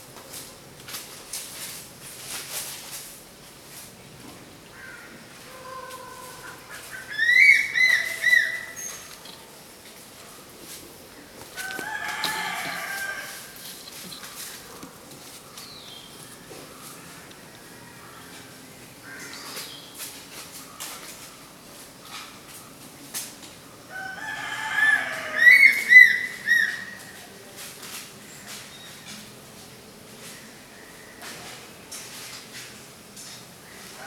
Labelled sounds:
Crested Serpent Eagle (Spilornis cheela)
- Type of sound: call